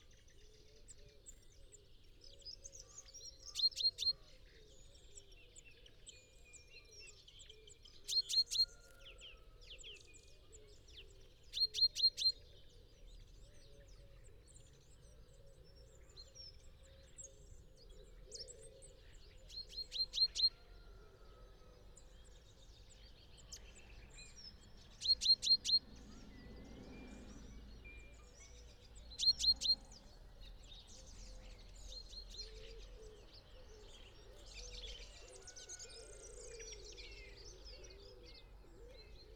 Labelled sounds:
Great Tit (Parus major)
- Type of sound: call
- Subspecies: newtoni
- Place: Ryedale District (near Helperthorpe), North Yorkshire, England, United Kingdom
- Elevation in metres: 80
- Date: 2018-03-24 05:24